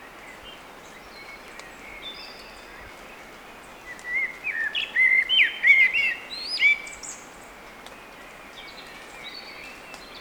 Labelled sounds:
Common Blackbird (Turdus merula)
- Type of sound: song